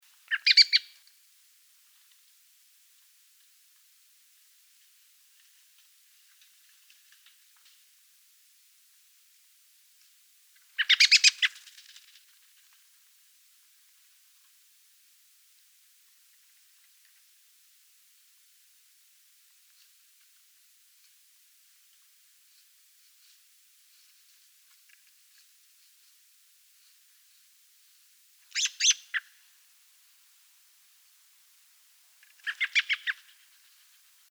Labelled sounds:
American Robin (Turdus migratorius)
- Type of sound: call
- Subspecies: propinquus
- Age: adult
- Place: Silver Creek, Cave Creek Canyon, Cochise County, Arizona, United States
- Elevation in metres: 1500
- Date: 2020-11-26 08:31
- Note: last call in flight, the rest perched 15-20 m up in large sycamores